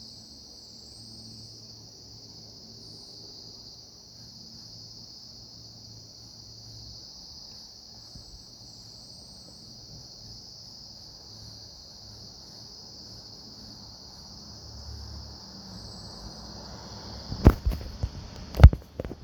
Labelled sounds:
Bicol Ground Warbler (Robsonius sorsogonensis)
- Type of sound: song